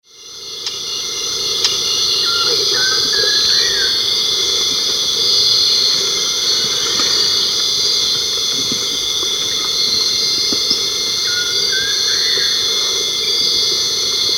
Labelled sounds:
Choco Poorwill (Nyctiphrynus rosenbergi)
- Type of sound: song
- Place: Esmeraldas: 18.5 road km NNW Alto Tambo, Ecuador
- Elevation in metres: 450